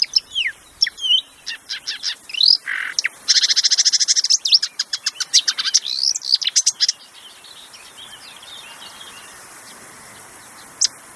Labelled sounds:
Marsh Warbler (Acrocephalus palustris)
- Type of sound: song